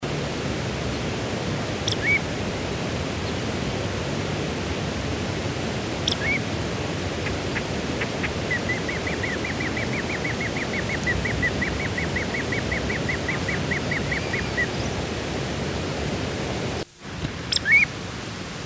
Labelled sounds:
Groove-billed Ani (Crotophaga sulcirostris)